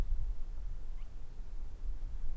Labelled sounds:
Spotted Crake (Porzana porzana)
- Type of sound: nocturnal flight call
- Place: La Boette (near Loire-Authion), Maine-et-Loire, Pays de la Loire, France
- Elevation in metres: 20
- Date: 2023-04-24 03:08